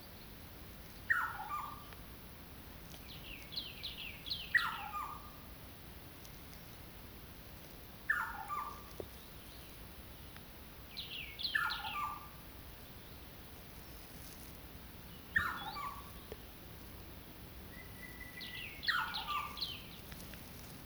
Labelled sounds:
Black-necklaced Scimitar Babbler (Erythrogenys erythrocnemis)
- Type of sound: song